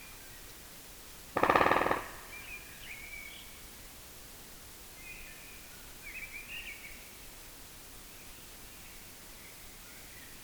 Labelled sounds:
Great Spotted Woodpecker (Dendrocopos major)
- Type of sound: drumming